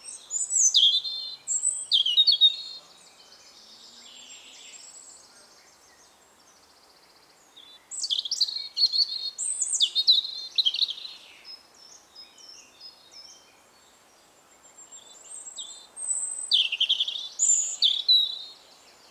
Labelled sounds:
European Robin (Erithacus rubecula)
- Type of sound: song